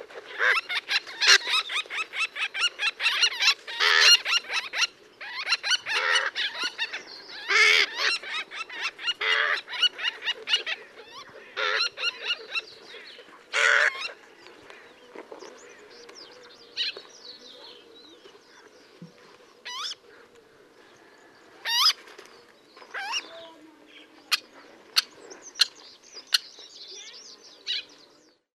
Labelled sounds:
Greater Kestrel (Falco rupicoloides)
- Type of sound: call